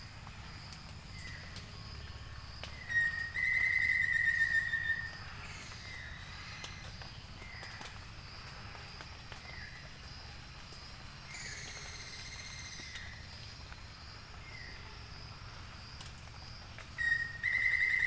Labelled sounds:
Black-faced Antthrush (Formicarius analis)
- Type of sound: song
- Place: CICRA, Madre de Dios, PE, Bolivia
- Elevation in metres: 350
- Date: 2006-08-29 06:07
- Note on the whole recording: Habitat: Terra Firme. Weather: Overcast, drizzle. Distance to observer: 20m. Id-ed by: Voice. Sex of main vocalizer: ?. Number vocalizing: 1